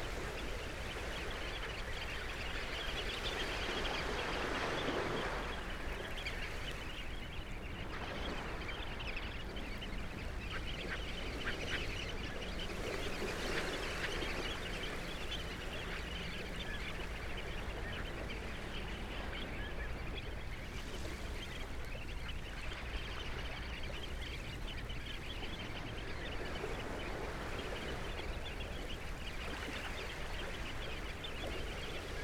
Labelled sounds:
Sanderling (Calidris alba)
- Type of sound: call